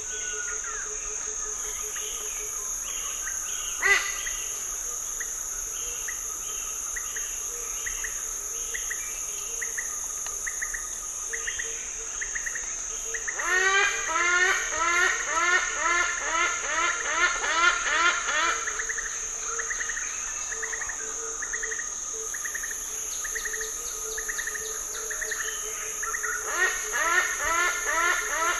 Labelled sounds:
Black-and-white-casqued Hornbill (Bycanistes subcylindricus)
- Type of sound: call